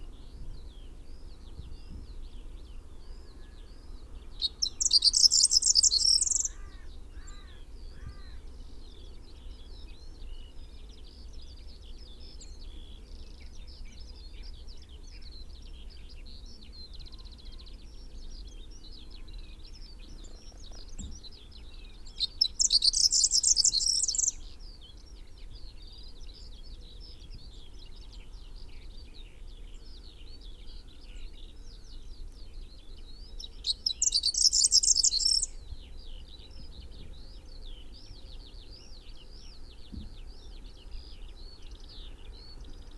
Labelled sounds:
Corn Bunting (Emberiza calandra)
- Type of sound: song